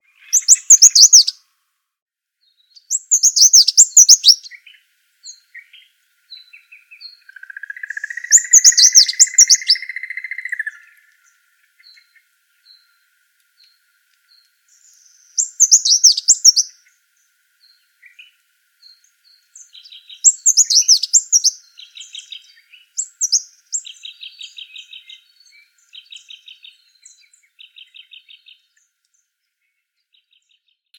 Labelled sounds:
Fairy Flycatcher (Stenostira scita)
- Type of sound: song
- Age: adult
- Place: City of Matlosana (near Klerksdorp), Southern DC, North West, South Africa
- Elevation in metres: 1400
- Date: 2021-06-19 07:30